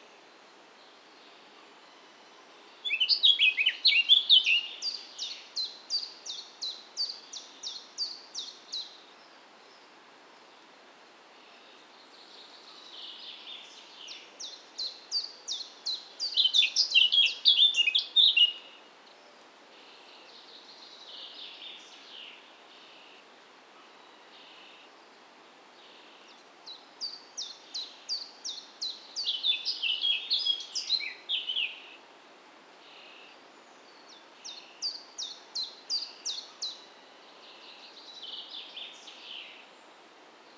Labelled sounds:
Eurasian Blackcap (Sylvia atricapilla)
- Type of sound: song
- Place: Gemeinde Schlins (near Schlins), Feldkirch, Vorarlberg, Austria
- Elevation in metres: 550
- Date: 2021-06-25 09:00